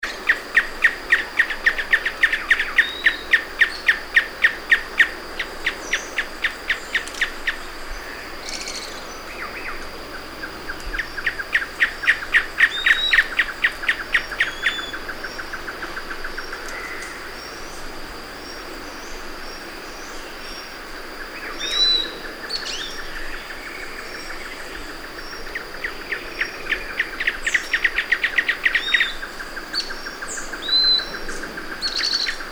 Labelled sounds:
Southern White-fringed Antwren (Formicivora grisea)
- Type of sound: canto
- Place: Mata do Pau Ferro, Areia-PB, Paraíba, Brazil
- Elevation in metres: 550
- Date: 2014-09-27 06:15